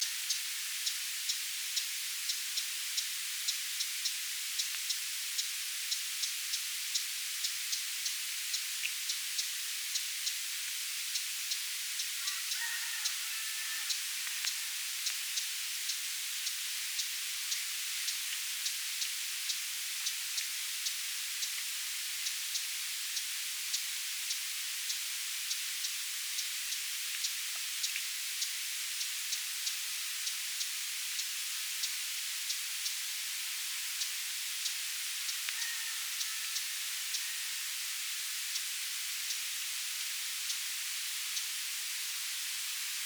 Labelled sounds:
Broad-billed Hummingbird (Cynanthus latirostris)
- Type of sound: call
- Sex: male
- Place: Hurricane, Washington County, Utah, United States
- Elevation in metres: 1000
- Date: 2016-12-11 15:45
- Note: Adult male visiting private residence since as early as mid-October. High pass filter (2000Hz, 24db roll off); Amplified (35.9dB)